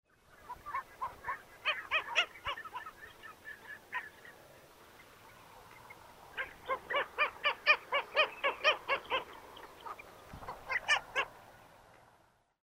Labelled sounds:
Lake Duck (Oxyura vittata)
- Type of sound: alarm call
- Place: Laguna Nimez, Calafate, Santa Cruz, Argentina., Argentina
- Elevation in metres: 200
- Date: 2008-01-25